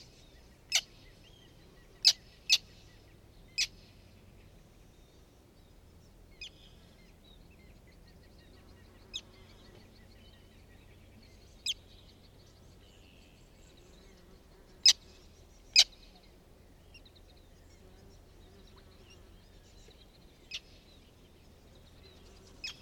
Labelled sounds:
Arctic Tern (Sterna paradisaea)